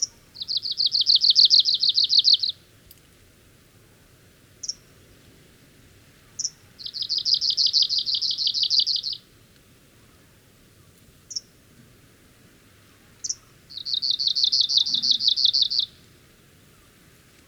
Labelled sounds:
Arctic Warbler (Phylloscopus borealis)
- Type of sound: song